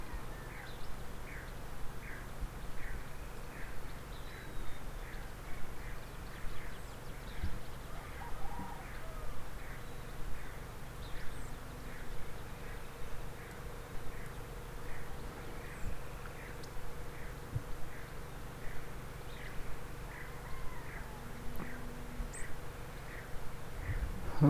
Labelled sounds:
Tawny-breasted Tinamou (Nothocercus julius)
- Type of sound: song
- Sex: male
- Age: adult
- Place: Reserva Guaquira, Vereda Pueblo Nuevo, Ubaque, Cundinamarca, Colombia
- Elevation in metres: 2800
- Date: 2020-01-06 06:30
- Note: Same male as XC55120